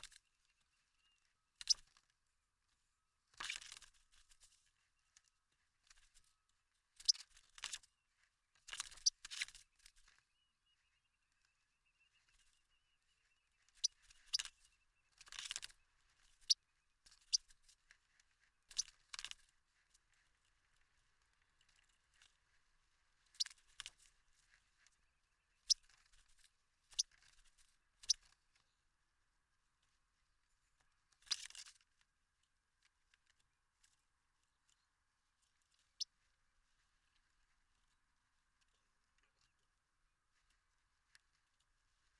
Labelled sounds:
Audubon's Warbler (Setophaga auduboni)
- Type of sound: call